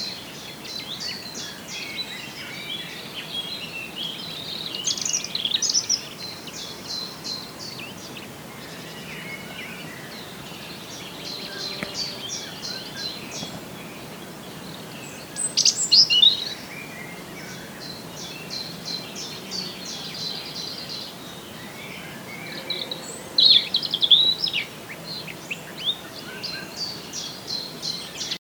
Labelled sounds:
European Robin (Erithacus rubecula)
- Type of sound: song